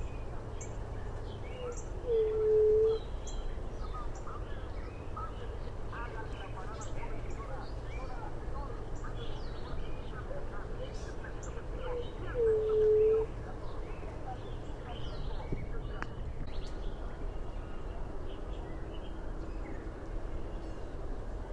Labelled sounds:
White-tipped Dove (Leptotila verreauxi)
- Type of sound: song